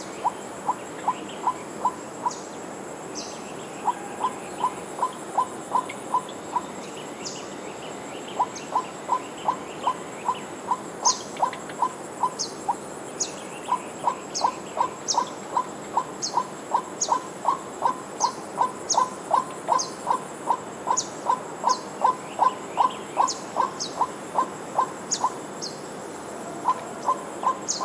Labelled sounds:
White-breasted Waterhen (Amaurornis phoenicurus)
- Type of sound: call